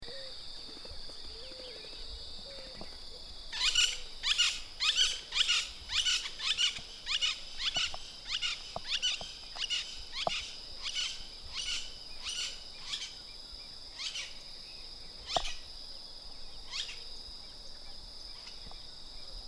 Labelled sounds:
Blond-crested Woodpecker (Celeus flavescens)
- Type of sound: call, drumming
- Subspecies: flavescens
- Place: Faz. Verde Mar, Ribas do Rio Pardo, Mato Grosso do Sul, Brazil
- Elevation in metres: 380
- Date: 2012-09-12 06:30